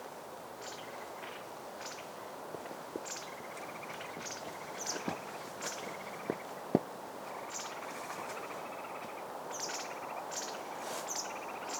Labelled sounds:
White-whiskered Laughingthrush (Trochalopteron morrisonianum)
- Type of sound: call
- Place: Jade Mt., Taiwan
- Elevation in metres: 2600
- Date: 2021-01-08 16:30